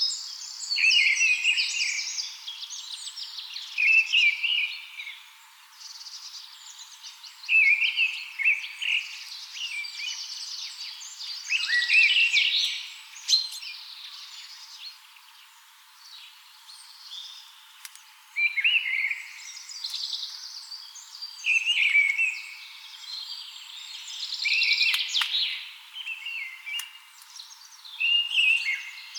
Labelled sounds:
Mistle Thrush (Turdus viscivorus)
- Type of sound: song